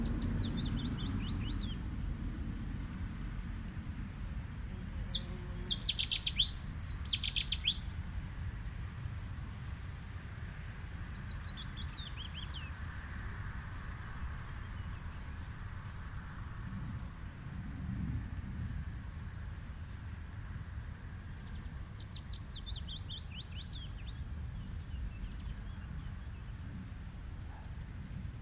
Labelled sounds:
Cetti's Warbler (Cettia cetti)
- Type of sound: song
- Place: Arcen, Venlo, Limburg, Netherlands
- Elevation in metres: 20
- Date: 2019-06-09 08:30